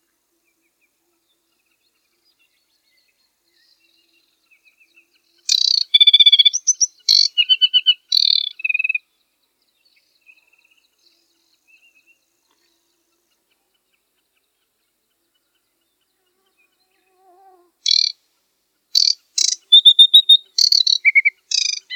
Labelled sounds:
Aquatic Warbler (Acrocephalus paludicola)
- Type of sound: song